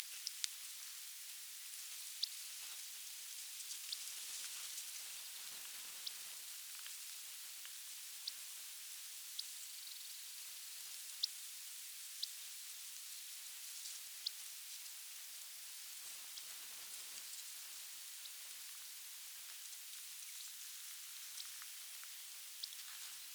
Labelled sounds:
American Grey Flycatcher (Empidonax wrightii)
- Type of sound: call
- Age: adult
- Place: Sand Hollow, Morrow County, Oregon, United States
- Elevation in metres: 340
- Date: 2022-05-05 09:41